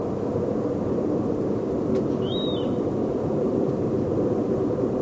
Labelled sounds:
Water Rail (Rallus aquaticus)
- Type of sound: call, flight call, nocturnal flight call
- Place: Driel, Overbetuwe, Gelderland, Netherlands
- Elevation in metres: 10
- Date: 2018-03-14 04:45